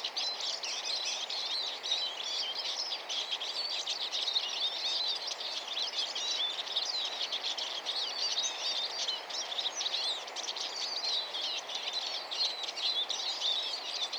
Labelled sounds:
Eurasian Siskin (Spinus spinus)